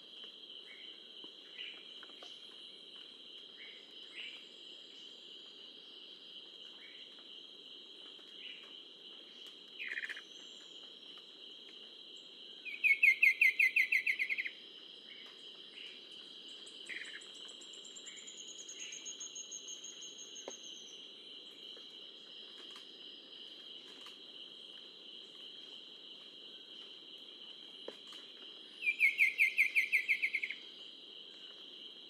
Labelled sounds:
Bicolored Antvireo (Dysithamnus occidentalis)
- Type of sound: song